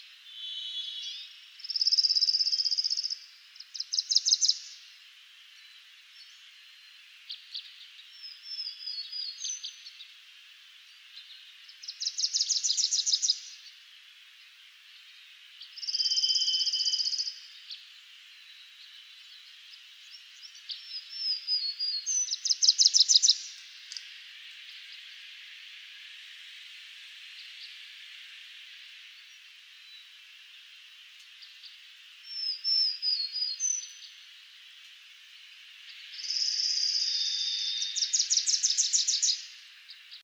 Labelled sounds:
Orange-crowned Warbler (Leiothlypis celata)
- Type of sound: song